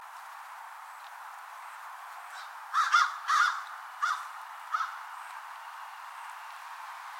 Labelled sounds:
American Crow (Corvus brachyrhynchos)
- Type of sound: call
- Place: Peterborough, Peterborough County, Ontario, Canada
- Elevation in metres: 220
- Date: 2015-03-11 07:30